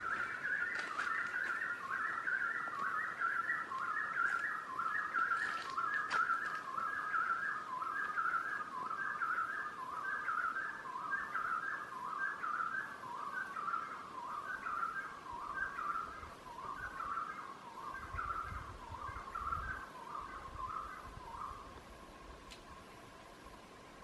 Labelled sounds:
Dark-backed Wood Quail (Odontophorus melanonotus)
- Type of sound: song
- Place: Reserva Natural la Planada, Resguardo Indígena Pialapi Pueblo viejo, Ricaurte, Nariño., Colombia
- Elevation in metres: 1400
- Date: 2018-05-31 15:30
- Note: Response to play back